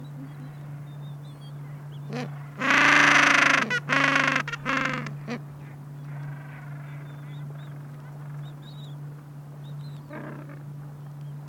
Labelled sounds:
Gentoo Penguin (Pygoscelis papua)
- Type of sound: call
- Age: adult
- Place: Cuverville Island, Antarctic Peninsula, Antarctica
- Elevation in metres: 0
- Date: 2017-01-17 12:00